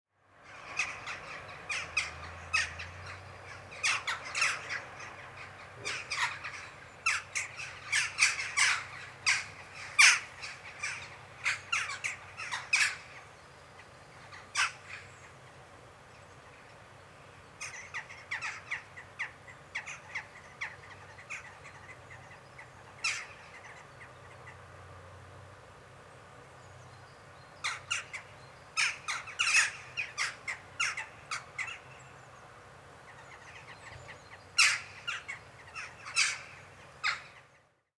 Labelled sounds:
Western Jackdaw (Coloeus monedula)
- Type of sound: flight call
- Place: Cordes-sur-Ciel, Tarn, Occitanie, France
- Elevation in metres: 280
- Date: 2022-01-27 17:55